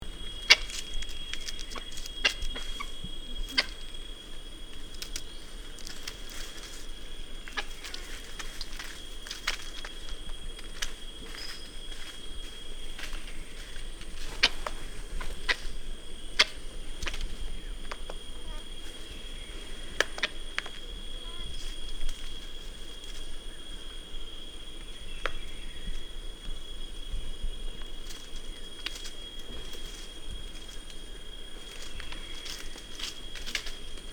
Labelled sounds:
Dark-winged Trumpeter (Psophia viridis)
- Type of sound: call
- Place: Cristalino Jungle Lodge, MT, Brazil
- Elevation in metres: 250
- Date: 2009-09-16 11:00
- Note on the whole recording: calls from a bird at an enormous antswarm